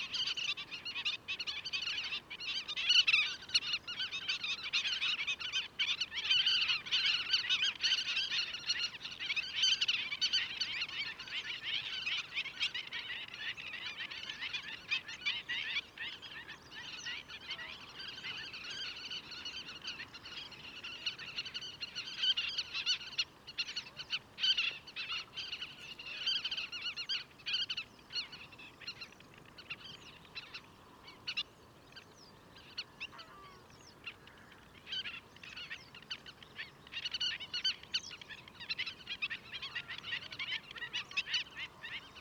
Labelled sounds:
Collared Pratincole (Glareola pratincola)